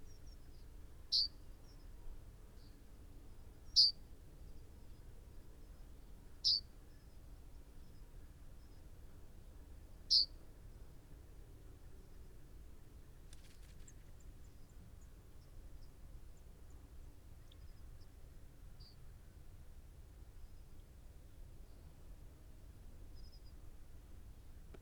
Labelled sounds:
Yellowhammer (Emberiza citrinella)
- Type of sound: call